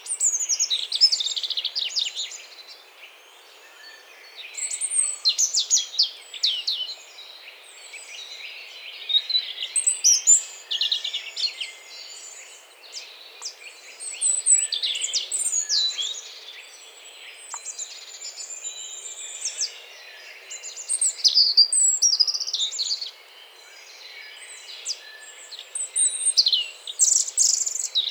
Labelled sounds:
European Robin (Erithacus rubecula)
- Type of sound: song